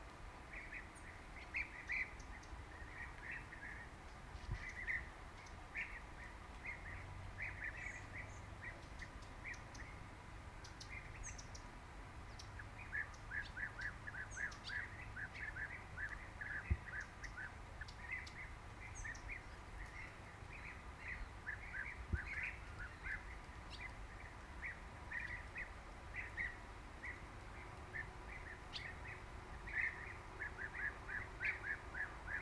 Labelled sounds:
European Bee-eater (Merops apiaster)
- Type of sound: flight call